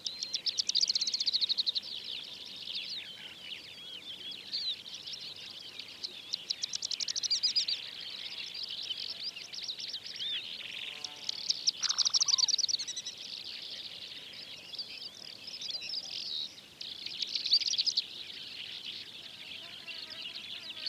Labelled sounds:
Black-bellied Sandgrouse (Pterocles orientalis)
- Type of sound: flight call